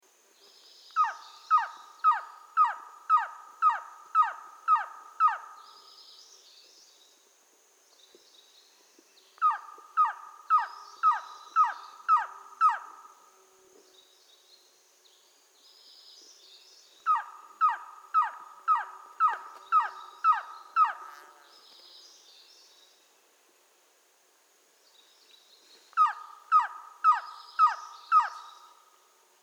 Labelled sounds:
Mountain Trogon (Trogon mexicanus)
- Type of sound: song
- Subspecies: clarus
- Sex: male
- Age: adult
- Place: Mesa El Campanero, Yécora, Sonora, Mexico
- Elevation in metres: 2100
- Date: 2021-08-16 08:49
- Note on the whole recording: in delayed response to playback, 15 m up in pines; male; another nearby